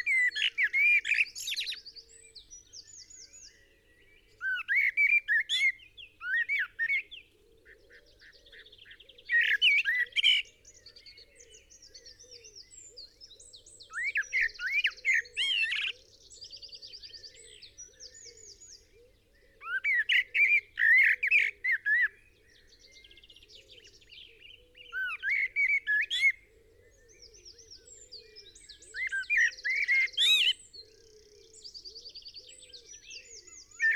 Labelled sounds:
Common Blackbird (Turdus merula)
- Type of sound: song